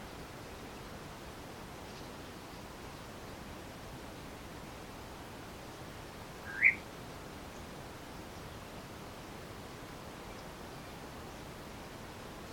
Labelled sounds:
European Nightjar (Caprimulgus europaeus)
- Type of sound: nocturnal flight call
- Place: Wimborne Dorset, United Kingdom
- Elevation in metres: 20
- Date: 2021-08-28 01:00
- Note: Recorded this call last night and have no idea were to begin with this one anyone able to help with the id please or point me in the right direction to start looking up the species. High pass filter and noise reduction used